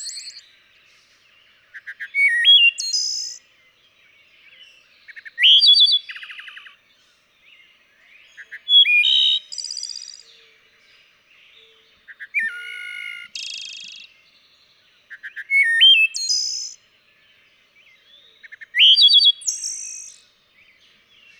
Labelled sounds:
Wood Thrush (Hylocichla mustelina)
- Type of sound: dawn song